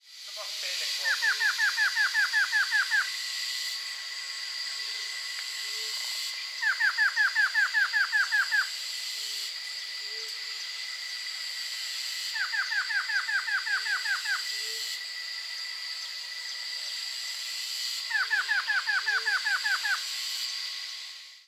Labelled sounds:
Variable Antshrike (Thamnophilus caerulescens)
- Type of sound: song
- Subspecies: dinellii
- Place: Calilegua National Park, Jujuy, Argentina
- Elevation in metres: 850
- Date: 2017-11-15 18:45
- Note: Lots of cicadas on background